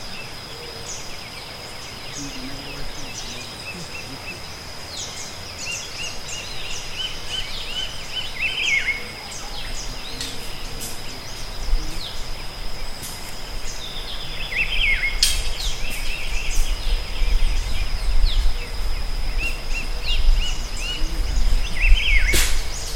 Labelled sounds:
Roadside Hawk (Rupornis magnirostris)
- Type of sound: song
- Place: Guaduas, Cundinamarca, Colombia
- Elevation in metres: 1200
- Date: 2017-02-11 09:00
- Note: One juvenile flying over canopy of older secondary forest. Recording distance was 20 meters. The cut was amplified ( 4 db)